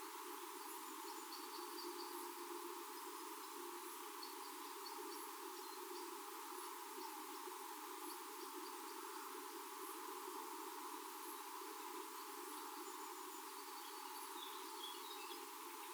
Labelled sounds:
Common Blackbird (Turdus merula)